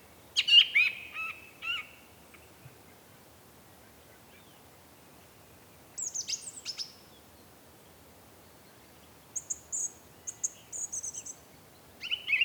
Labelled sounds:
Song Thrush (Turdus philomelos)
- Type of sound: song